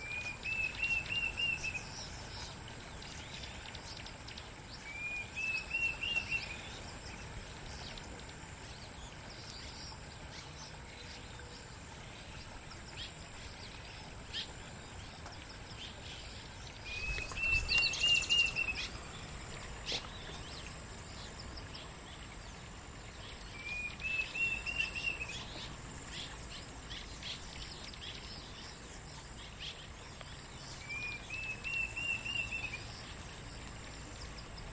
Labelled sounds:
Diederik Cuckoo (Chrysococcyx caprius)
- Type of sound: song
- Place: Nairobi, Nairobi, Kenya
- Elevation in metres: 1600
- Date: 2015-05-31 13:00